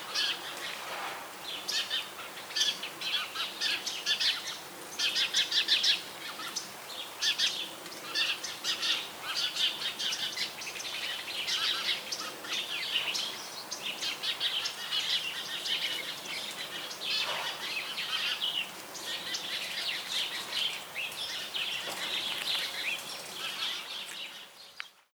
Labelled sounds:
House Sparrow (Passer domesticus)
- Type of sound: call